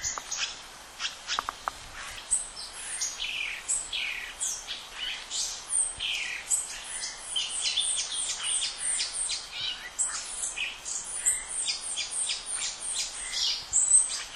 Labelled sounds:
Violaceous Euphonia (Euphonia violacea)
- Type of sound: song